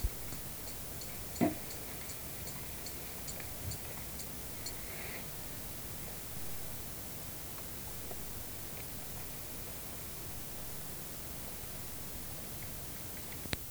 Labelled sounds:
Eupholidoptera tucherti
- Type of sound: calling song
- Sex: male
- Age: adult
- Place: Mugla, unterhalb Bayir(koy) (ca. 17 km sw Marmaris) (28° 8' E, 36° 43' N), coll. K.-G. Heller, location: loc_HEL00009, Turkey
- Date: 2000-06-12
- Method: studio recording
- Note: original filename: EUTU0001.wav